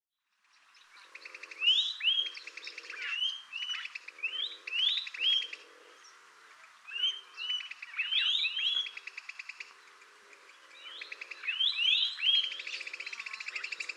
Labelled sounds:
Groundscraper Thrush (Turdus litsitsirupa)
- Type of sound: call
- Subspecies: simensis
- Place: Debre Birhan area, Ethiopia
- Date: 2015-12-02 15:00